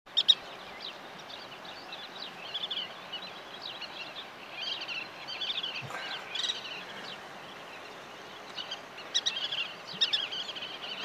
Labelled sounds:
Collared Pratincole (Glareola pratincola)
- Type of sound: chick calling parent, with some adult noise in background
- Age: adult, juvenile
- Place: Aran Asfalt, Tanjaro River, Sulaymaniyah, Iraq
- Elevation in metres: 550
- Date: 2017-06-16 05:30
- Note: Very young chick calling for parents